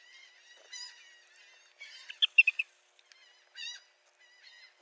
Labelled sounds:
Ruddy Turnstone (Arenaria interpres)
- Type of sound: alarm call, call, flight call
- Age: adult
- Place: Topolobampo, Ahome, Sinaloa, Mexico
- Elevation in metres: 40
- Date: 2020-04-07 09:00